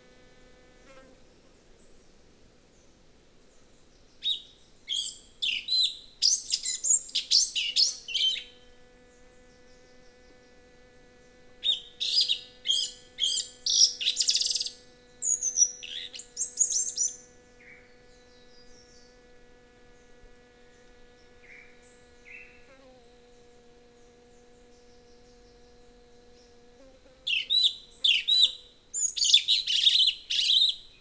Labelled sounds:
Yellow-legged Thrush (Turdus flavipes)
- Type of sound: song